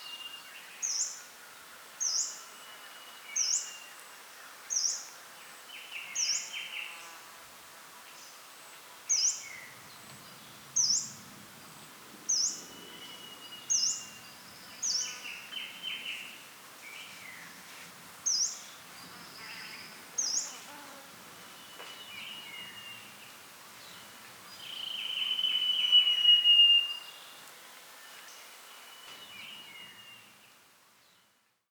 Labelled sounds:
Dark-backed Sibia (Heterophasia melanoleuca)
- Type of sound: song